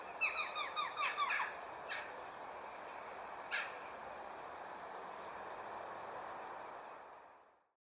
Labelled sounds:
Western Jackdaw (Coloeus monedula)
- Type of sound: flight call
- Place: Brederolaan, Eindhoven, Noord-Brabant, Netherlands
- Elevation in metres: 20
- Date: 2021-09-23 08:18